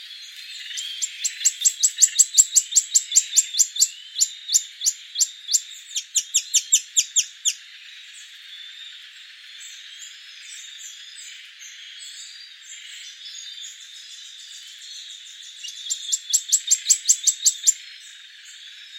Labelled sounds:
Seychelles Fody (Foudia sechellarum)
- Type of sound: song
- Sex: male
- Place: Grand Anse Praslin, Seychelles
- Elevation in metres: 30
- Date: 2017-10-24 09:30